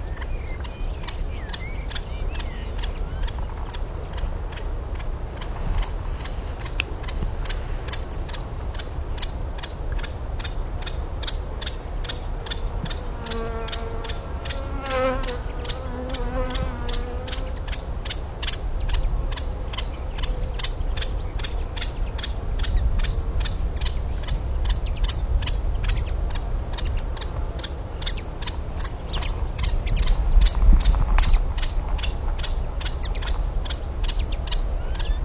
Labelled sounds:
Barbary Partridge (Alectoris barbara)
- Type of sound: alarm call